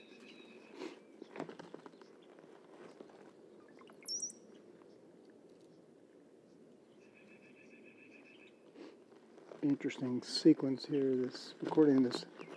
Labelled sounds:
White-breasted Nuthatch (Sitta carolinensis)